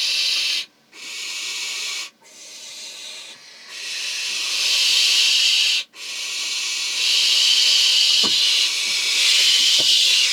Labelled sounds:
Western Barn Owl (Tyto alba)
- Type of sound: begging call